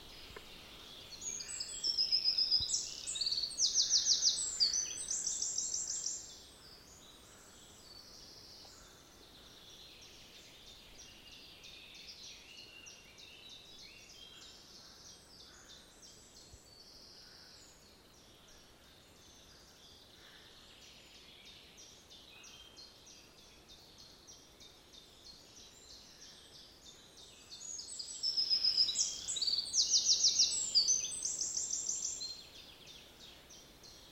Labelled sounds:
Eurasian Wren (Troglodytes troglodytes)
- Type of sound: song
- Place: Gmina Stare Babice (near Buda), warszawski zachodni, mazowieckie, Poland
- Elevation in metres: 80
- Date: 2019-05-28 06:30